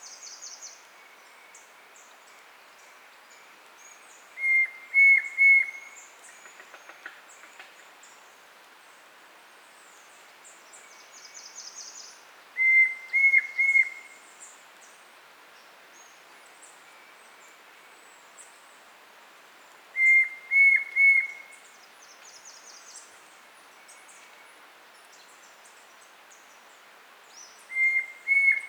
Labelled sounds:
White-bellied Antpitta (Grallaria hypoleuca)
- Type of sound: song